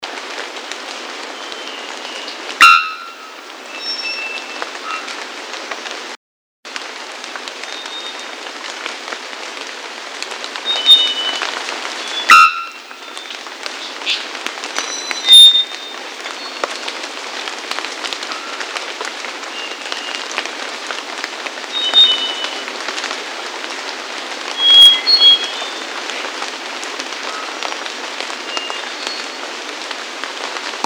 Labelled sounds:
Three-wattled Bellbird (Procnias tricarunculatus)
- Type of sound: song
- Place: Monteverde, Puntarenas Province, Costa Rica
- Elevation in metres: 1700
- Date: 2002-04-27 00:00